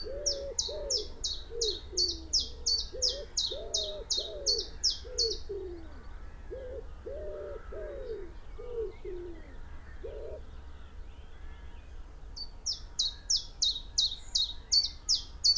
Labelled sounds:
Carrion Crow (Corvus corone)